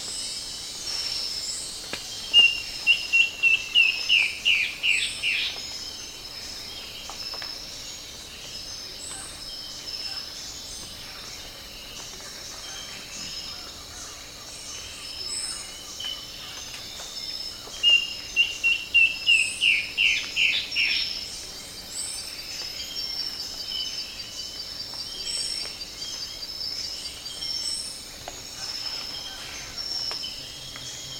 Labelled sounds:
Guianan Warbling Antbird (Hypocnemis cantator)